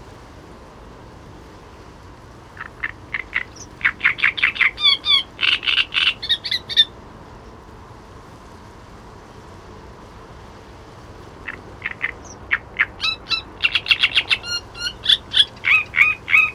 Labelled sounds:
Great Reed Warbler (Acrocephalus arundinaceus)
- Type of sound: song